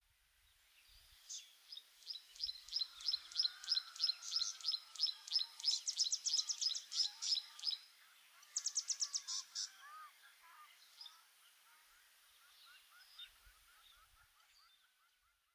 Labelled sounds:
Tawny-flanked Prinia (Prinia subflava)
- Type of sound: call, song
- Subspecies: subflava
- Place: Simal, Fatick, Senegal
- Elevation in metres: 10
- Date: 2015-05-25 07:30